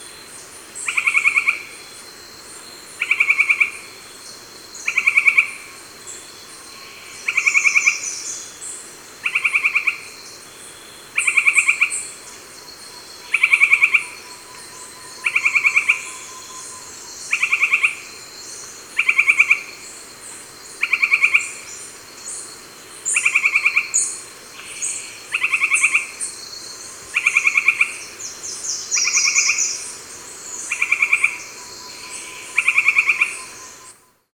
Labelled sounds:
White-crowned Tapaculo (Scytalopus atratus)
- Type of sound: song